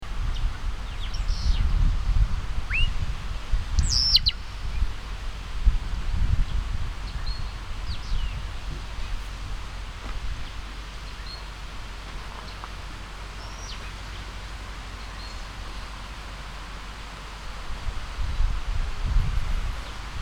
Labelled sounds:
Scrub Blackbird (Dives warczewiczi)
- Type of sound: song
- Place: La Granja minecamp, Chotas, Cajamarca, Peru
- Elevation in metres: 2000
- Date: 2008-08-03 10:50